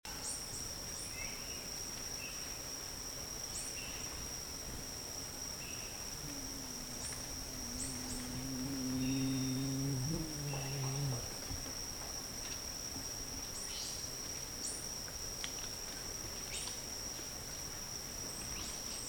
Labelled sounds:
White-chested Puffbird (Malacoptila fusca)
- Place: PNN Chiribiquete, cunaré- Amú, Colombia
- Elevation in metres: 350
- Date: 2001-01-02